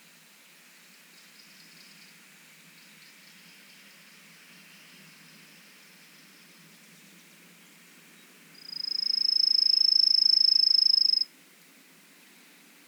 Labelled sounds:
Chipping Sparrow (Spizella passerina)
- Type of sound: song